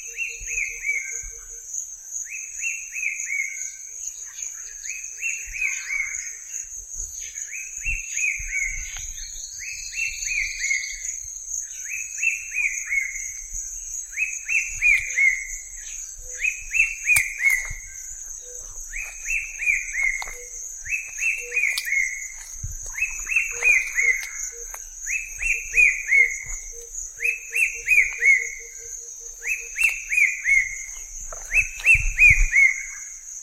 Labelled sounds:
Barred Long-tailed Cuckoo (Cercococcyx montanus)